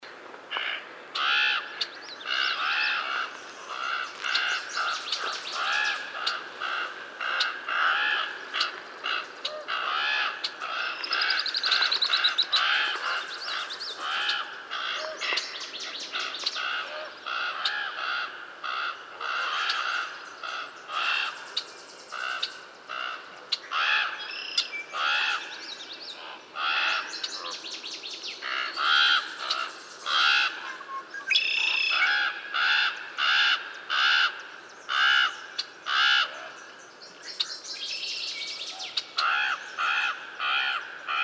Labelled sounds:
Northern Raven (Corvus corax)
- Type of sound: call
- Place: Maxwell Lake, Hinton, Alberta, Canada
- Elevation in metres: 1100
- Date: 2014-06-13 06:51
- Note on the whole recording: higher, hoarser calls are believed to be the fledged young in this family group